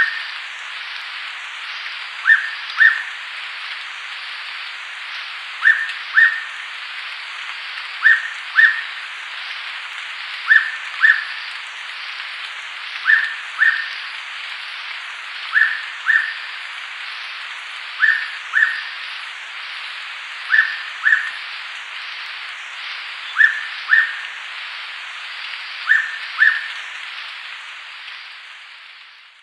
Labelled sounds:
Hooded Pitta (Pitta sordida)
- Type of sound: song